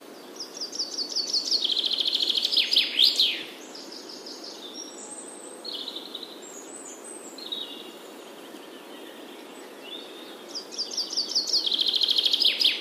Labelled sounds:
Common Chaffinch (Fringilla coelebs)
- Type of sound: song
- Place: Siebentischwald, Augsburg, Bavarian Swabia, Bavaria, Germany
- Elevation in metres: 500
- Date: 2014-05-21 08:30